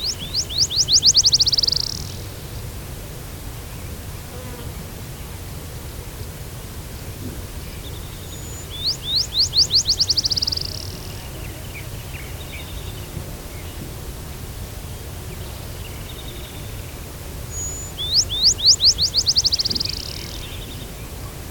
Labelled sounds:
Black-chinned Sparrow (Spizella atrogularis)
- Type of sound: song